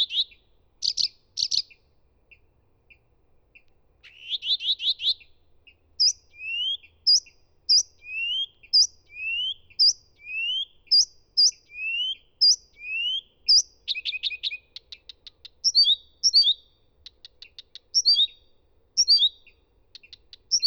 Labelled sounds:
Blyth's Reed Warbler (Acrocephalus dumetorum)
- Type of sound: song